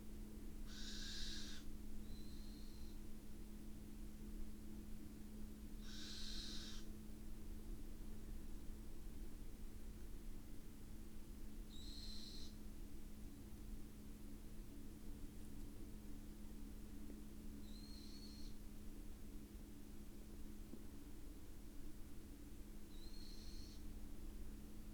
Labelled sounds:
Little Owl (Athene noctua)
- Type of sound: call